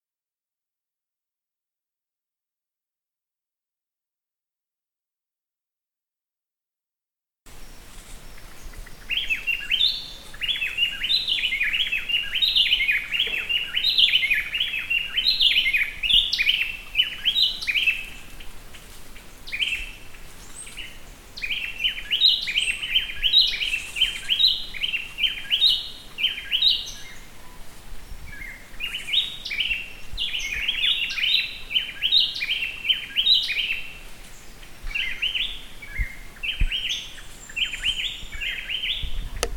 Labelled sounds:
Grey-breasted Wood Wren (Henicorhina leucophrys)
- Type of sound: Duet, song
- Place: Parque Chicaque, Cundinamarca, Colombia
- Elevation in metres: 2400
- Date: 2016-03-26 16:00